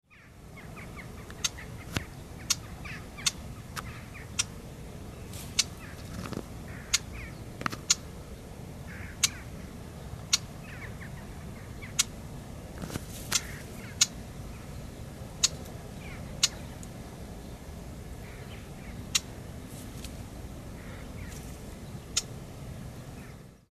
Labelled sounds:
Sedge Warbler (Acrocephalus schoenobaenus)
- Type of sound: alarm call
- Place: Arles, Bouches-du-Rhône, Provence-Alpes-Côte d'Azur, France
- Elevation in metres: 0
- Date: 2017-09-27 09:00